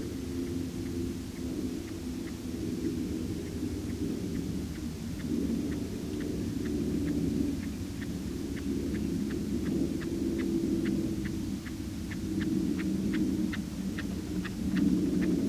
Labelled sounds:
European Nightjar (Caprimulgus europaeus)
- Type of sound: call